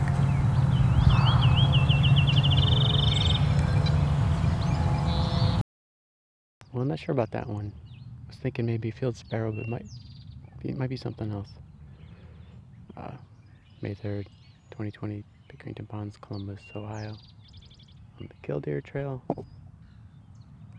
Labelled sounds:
Field Sparrow (Spizella pusilla)
- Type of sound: song
- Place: Madison Township (near Canal Winchester), Franklin County, Ohio, United States
- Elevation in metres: 240
- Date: 2020-05-03 15:30
- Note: Habitat was mostly open field / wetlands, with a few trees spaced out